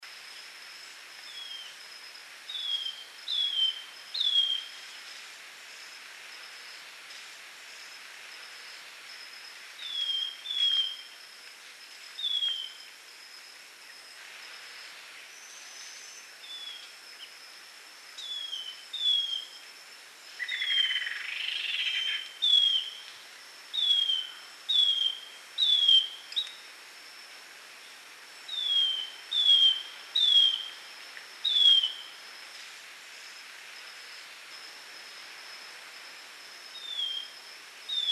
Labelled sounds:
Alagoas Antwren (Myrmotherula snowi)
- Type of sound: call, song
- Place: Estação Ecológica de Murici, Murici, Alagoas, Brazil
- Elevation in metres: 600
- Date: 2017-11-02 6:15